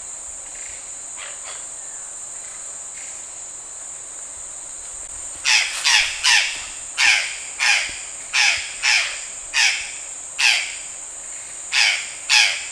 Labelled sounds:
Purplish Jay (Cyanocorax cyanomelas)
- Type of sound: call